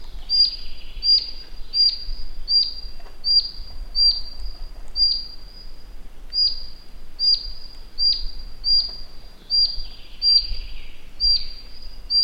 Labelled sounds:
Collared Flycatcher (Ficedula albicollis)
- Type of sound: alarm call, song
- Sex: male
- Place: Gmina Komańcza, sanocki, Województwo podkarpackie, Poland
- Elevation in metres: 650
- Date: 2018-05-02 12:45
- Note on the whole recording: song start at 0:38